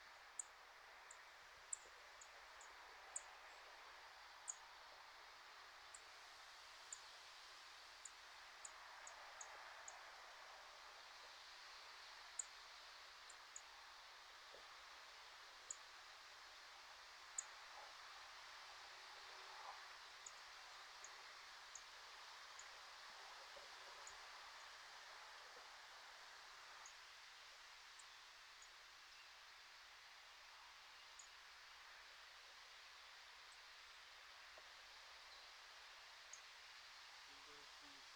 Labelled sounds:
Yellow-throated Bunting (Emberiza elegans)
- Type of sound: call
- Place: Yexie, Songjiang, Shanghai, China
- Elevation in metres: 0
- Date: 2024-02-25 07:51